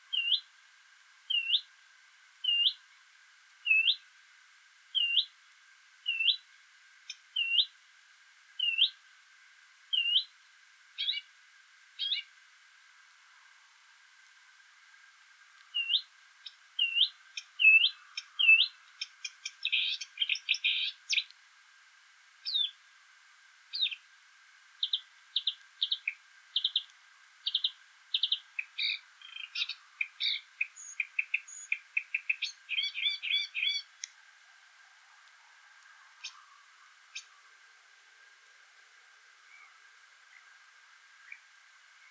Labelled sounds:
Marsh Warbler (Acrocephalus palustris)
- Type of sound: song